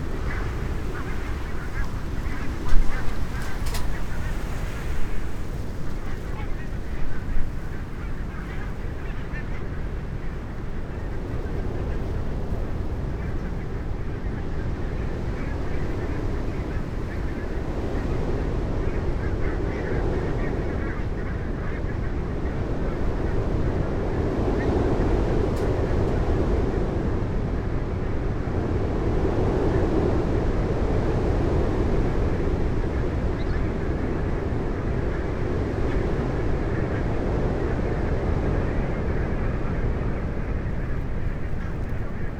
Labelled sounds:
Barnacle Goose (Branta leucopsis)